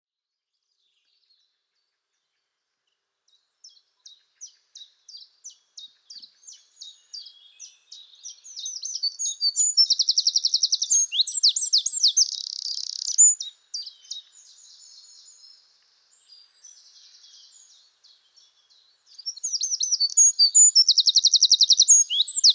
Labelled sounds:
Eurasian Wren (Troglodytes troglodytes)
- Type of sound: song, light aircraft, urban noise
- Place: Great Britain (near Saint Mellons), Cardiff, Wales, United Kingdom
- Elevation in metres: 10
- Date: 2022-03-18 10:59